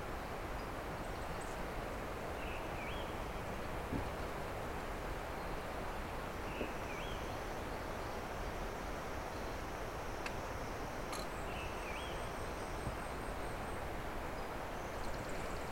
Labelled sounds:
Blakiston's Fish Owl (Bubo blakistoni)
- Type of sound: call